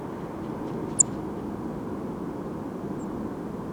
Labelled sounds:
Song Thrush (Turdus philomelos)
- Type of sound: nocturnal flight call
- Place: Savigny-sur-Orge, Essonne, Île-de-France, France
- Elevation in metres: 90
- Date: 2018-09-30 06:45